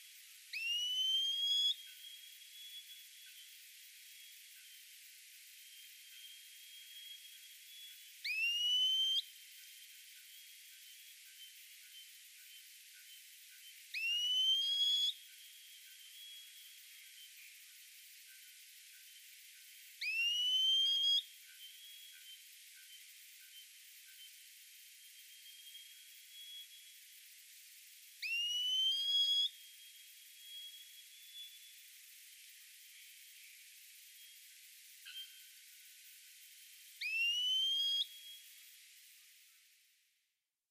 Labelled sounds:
Grey-capped Tyrannulet (Phyllomyias griseocapilla)
- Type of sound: call
- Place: Macaé de Cima, Nova Friburgo, RJ, Brazil
- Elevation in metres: 950
- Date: 2015-08-24 12:30